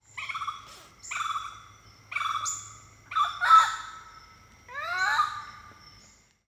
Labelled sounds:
Orange-footed Scrubfowl (Megapodius reinwardt)
- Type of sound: call
- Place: Kingfisher Park Birdwatchers Lodge (near Julatten), Mareeba Shire, Queensland, Australia
- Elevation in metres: 420
- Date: 2023-08-29 05:00